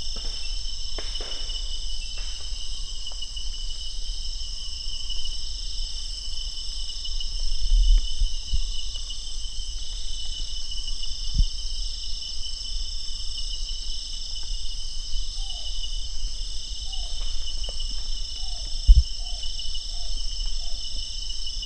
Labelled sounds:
Sjöstedt's Barred Owlet (Glaucidium sjostedti)